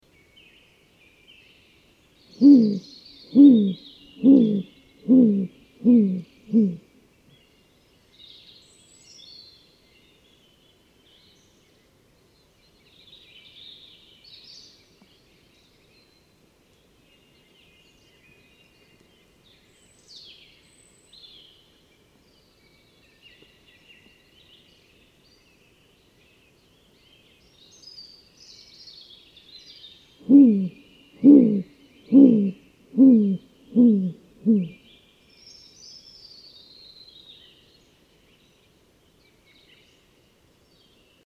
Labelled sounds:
Great Grey Owl (Strix nebulosa)
- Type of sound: alarm call, song
- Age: adult
- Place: Stensjön, Bjuråker, Hälsingland, Sweden
- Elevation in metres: 340
- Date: 2021-06-27 01:55
- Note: Probably an unpaired/non-breeding male? Song or warning? Telinga Pro X + Zoom H1n